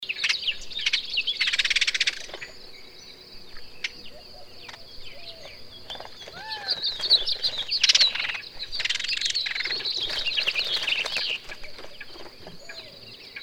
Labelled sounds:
Hooded Oriole (Icterus cucullatus)
- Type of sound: call
- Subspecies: nelsoni
- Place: Portal, Arizona, United States
- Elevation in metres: 1400
- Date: 2013-07-01 05:08
- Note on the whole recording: an intense interaction between an adult male and another Hooded Oriole, down low inside mesquites, very physical with audible wingbeats, and much rattling, but not much other vocalizing; ad male then returned to the sycamores; timing is around the end of usual dawn song period